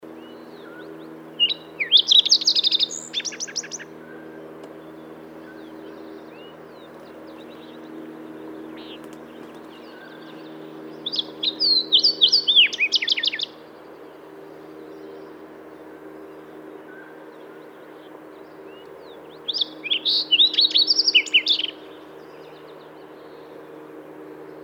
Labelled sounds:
Thick-billed Fox Sparrow (Passerella megarhyncha)
- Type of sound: song
- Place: Granite Springs Rd, El Dorado County, California, United States
- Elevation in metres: 1700
- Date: 2019-06-24 06:16